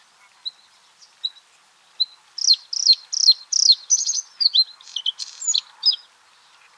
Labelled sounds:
Bluethroat (Luscinia svecica)
- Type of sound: song
- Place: Wetteraukreis (near Reichelsheim (Wetterau)), Darmstadt, Hessen, Germany
- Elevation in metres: 120
- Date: 2017-03-26 11:00